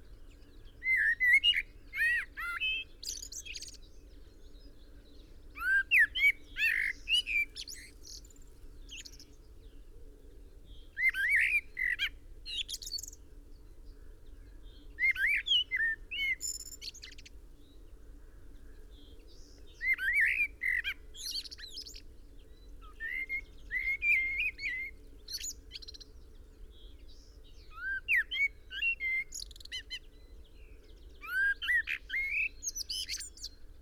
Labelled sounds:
Common Blackbird (Turdus merula)
- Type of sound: song